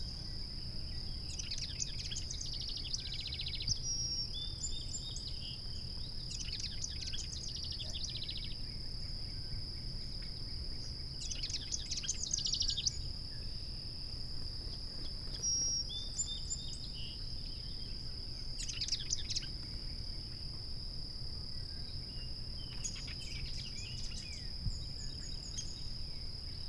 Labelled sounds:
House Wren (Troglodytes aedon)
- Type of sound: song
- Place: Marsh Creek State Park, Chester, Pennsylvania, United States
- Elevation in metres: 120
- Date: 2013-07-07 07:00
- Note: House Wren perched atop a small tree at the edge of an overgrown field near a nest box